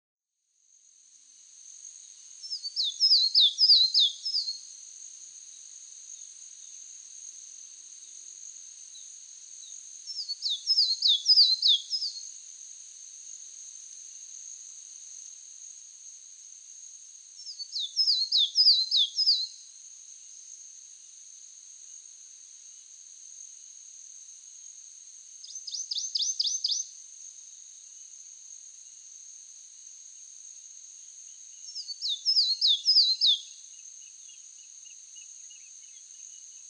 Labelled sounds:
Cabanis's Bunting (Emberiza cabanisi)
- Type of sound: song
- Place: Amani nature reserve, Tanga, Tanzania
- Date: 2019-11-05 10:30